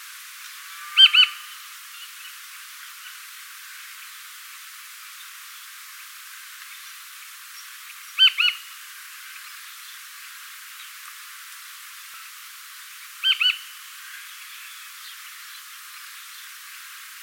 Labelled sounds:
Eurasian Golden Oriole (Oriolus oriolus)
- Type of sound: call
- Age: juvenile
- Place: Sanvensa, Aveyron, Midi-Pyrénées, France
- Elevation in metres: 420
- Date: 2015-07-28 09:00